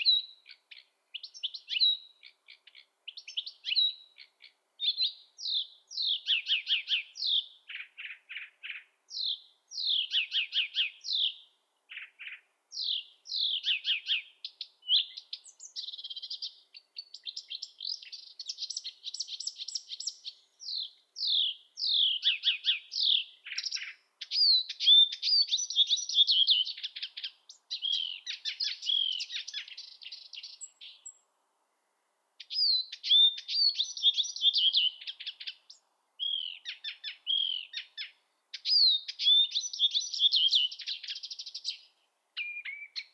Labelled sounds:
Blyth's Reed Warbler (Acrocephalus dumetorum)
- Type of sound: song